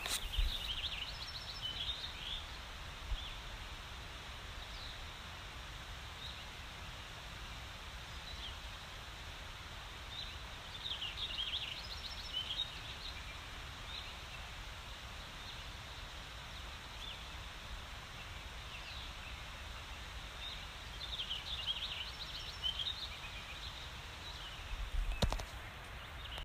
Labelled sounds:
Cassin's Finch (Haemorhous cassinii)
- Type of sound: song
- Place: Nevada (near Reno), Washoe County, Nevada, United States
- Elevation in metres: 2000
- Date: 2017-06-14 07:00
- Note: Calling near a stream. Never got my eyes on it